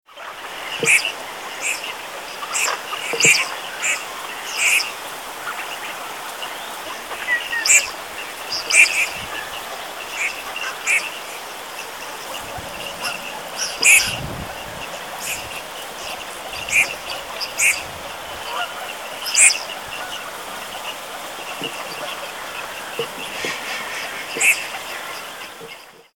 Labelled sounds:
Red-crested Pochard (Netta rufina)
- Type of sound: calls of several pairs
- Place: Regents Park, Greater London, United Kingdom
- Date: 2010-02-13 07:10
- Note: Introduced population